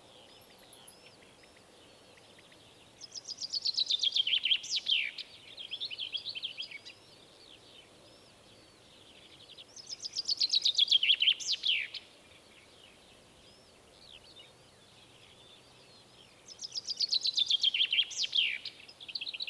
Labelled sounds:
Common Chaffinch (Fringilla coelebs)
- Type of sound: song